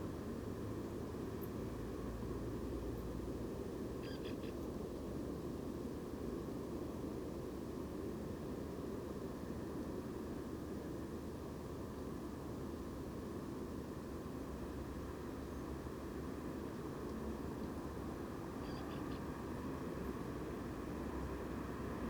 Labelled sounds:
Ring Ouzel (Turdus torquatus)
- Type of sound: call, flight call, nocturnal flight call
- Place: Leno, Provincia di Brescia, Lombardia, Italy
- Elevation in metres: 70
- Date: 2023-10-23 00:00